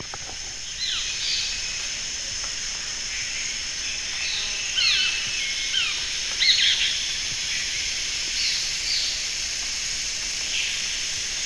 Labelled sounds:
Dusky-chested Flycatcher (Myiozetetes luteiventris)
- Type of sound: call
- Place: Gareno Lodge, Napo, Ecuador
- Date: 2006-02-17 10:00
- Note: ID certainty 70%. (Archiv. tape 192 side B track 40 seq. A)